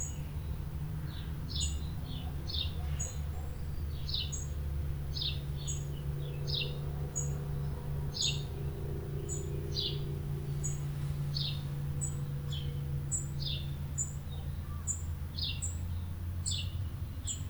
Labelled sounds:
Spotted Flycatcher (Muscicapa striata)
- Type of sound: begging call
- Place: Brenzone (near Brenzone sul Garda), Provincia di Verona, Veneto, Italy
- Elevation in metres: 160
- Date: 2018-06-24 19:45